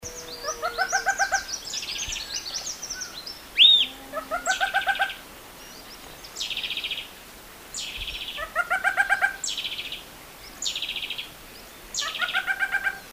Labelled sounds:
Utcubamba Tapaculo (Scytalopus intermedius)
- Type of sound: call, song
- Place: Las Palmas, Peru
- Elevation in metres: 2800
- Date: 2008-09-21 06:00